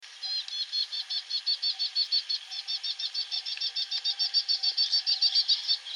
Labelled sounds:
Ashy Prinia (Prinia socialis)
- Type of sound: song, subsong
- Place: Agshi Mudflats, North Goa, Goa, India
- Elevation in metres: 0
- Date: 2020-10-04 09:30